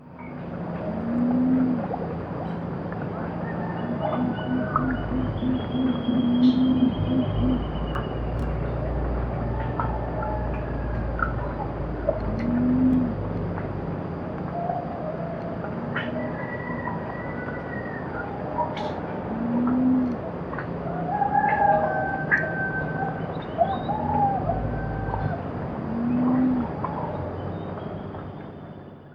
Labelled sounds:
White-crested Tiger Heron (Tigriornis leucolopha)
- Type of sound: song
- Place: Dassilam Serere, Fatick, Senegal
- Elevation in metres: 5
- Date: 2019-12-26 06:45
- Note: Distant bird singing pre-dawn. Two birds were responding to each other, very low frequency barely audible booming call, repeated every 5-6 seconds. The clicks and pops are oysters popping in the mangrove. Probably same bird as XC513664